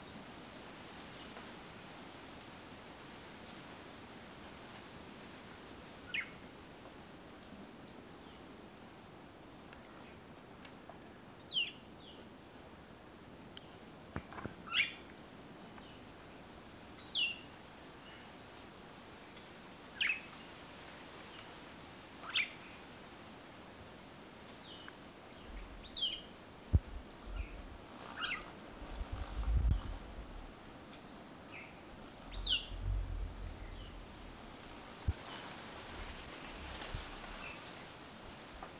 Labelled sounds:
Pearly-eyed Thrasher (Margarops fuscatus)
- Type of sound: song